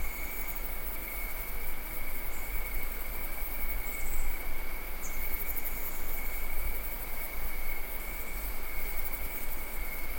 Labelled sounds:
African Wood Owl (Strix woodfordii)
- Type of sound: call